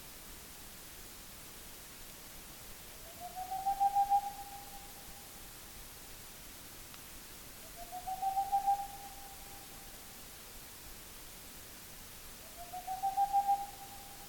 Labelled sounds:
Boreal Owl (Aegolius funereus)
- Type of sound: song